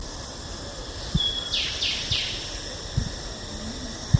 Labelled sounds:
Sooty Thicket Fantail (Rhipidura threnothorax)
- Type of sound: song
- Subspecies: threnothorax
- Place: Waropen Atas, Papua, Indonesia
- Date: 2007-05-01 12:17